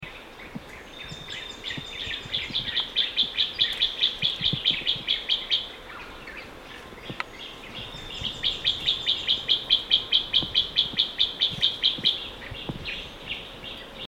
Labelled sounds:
Grey Apalis (Apalis cinerea)
- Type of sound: call
- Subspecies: cinerea
- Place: Gatwamba Forest, Kenya
- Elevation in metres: 2300
- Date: 2015-11-02 11:45
- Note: Rapid version of call by bird in lower midstory